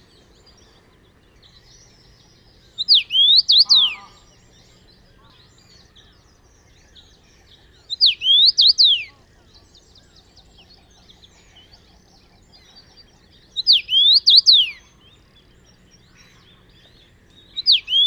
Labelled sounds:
Common Rosefinch (Carpodacus erythrinus)
- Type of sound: song